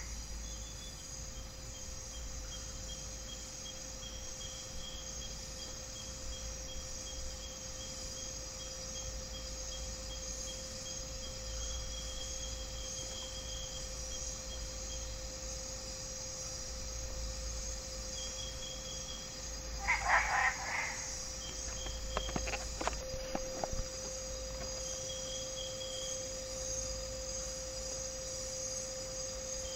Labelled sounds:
Boana raniceps